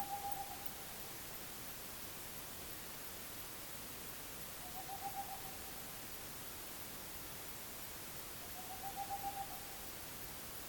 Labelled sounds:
Boreal Owl (Aegolius funereus)